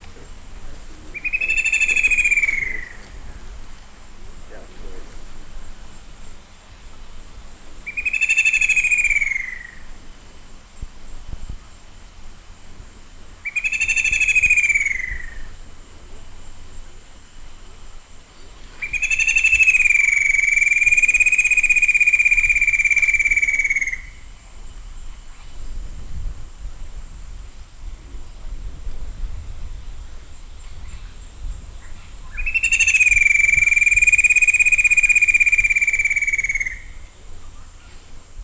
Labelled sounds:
Yellow-billed Kingfisher (Syma torotoro)
- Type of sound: song
- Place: Nimbokrang, Indonesia
- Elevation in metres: 40
- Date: 2015-10-21 08:30
- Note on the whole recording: One of a pair along Jalan Korea